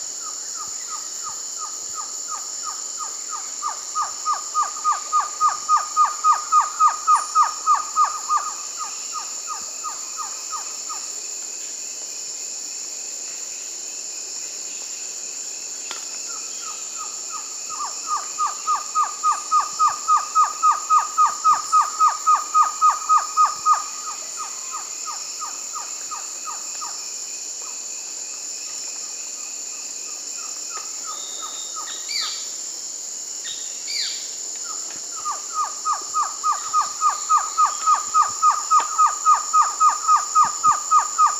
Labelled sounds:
Green-backed Trogon (Trogon viridis)
- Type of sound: song
- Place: Reserva Natural Palmarí, Rio Javarí, AM, Brazil
- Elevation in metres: 80
- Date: 2018-08-12 09:00